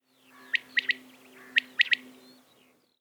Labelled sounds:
Common Quail (Coturnix coturnix)
- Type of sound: song
- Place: Trizac, Cantal, Auvergne-Rhône-Alpes, France
- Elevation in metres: 1200
- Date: 2017-07-11 08:40